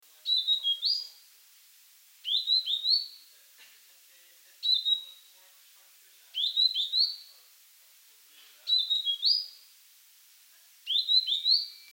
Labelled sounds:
Grey-headed Canary-flycatcher (Culicicapa ceylonensis)
- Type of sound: song
- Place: Jixian, Qinlin mountains, Shaanxi province, China
- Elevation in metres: 800
- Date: 2006-07-02 11:00